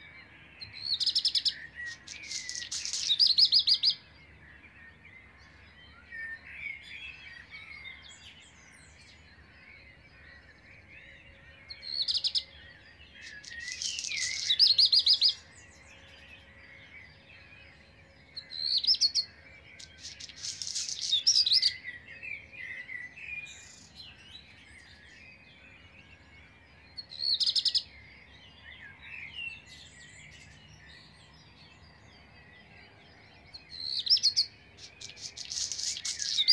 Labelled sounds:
Black Redstart (Phoenicurus ochruros)
- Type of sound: song